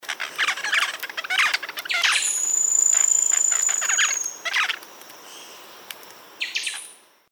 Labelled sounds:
Ochre-collared Piculet (Picumnus temminckii)
- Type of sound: song
- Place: Intervales State Park. Carmo road, Brazil
- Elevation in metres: 800
- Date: 2004-04-07 09:09